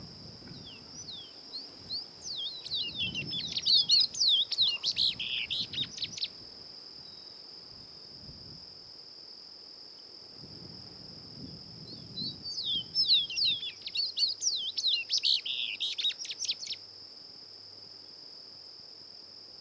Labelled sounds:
Tropeiro Seedeater (Sporophila beltoni)
- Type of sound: call, song
- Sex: male
- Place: Tibagi, Paraná, Brazil
- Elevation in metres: 1100
- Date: 2019-01-26 09:30